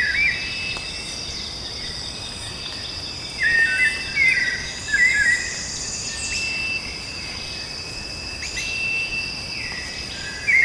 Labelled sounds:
White-necked Thrush (Turdus albicollis)
- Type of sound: song